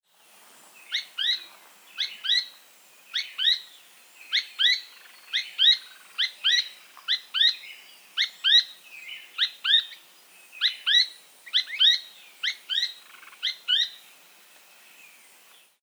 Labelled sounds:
Azara's Spinetail (Synallaxis azarae)
- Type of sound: call
- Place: Reserva Rio Blanco, Aguas de Manizales, Manizales, Colombia
- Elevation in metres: 2200
- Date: 2017-02-03 06:05